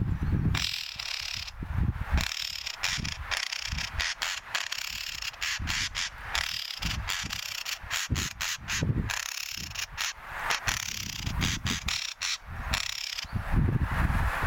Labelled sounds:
Gurney's Sugarbird (Promerops gurneyi)
- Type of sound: alarm call